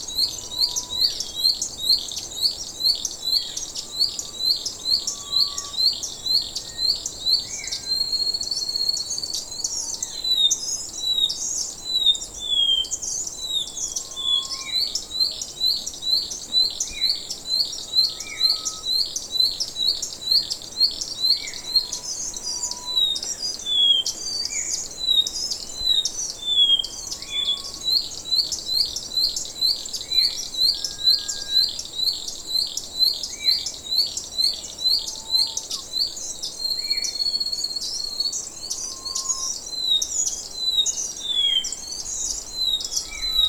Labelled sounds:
Giant White-eye (Megazosterops palauensis)
- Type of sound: song